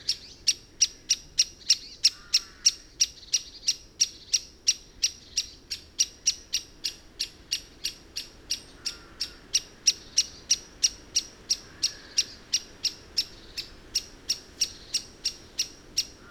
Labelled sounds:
Great Spotted Woodpecker (Dendrocopos major)
- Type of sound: alarm call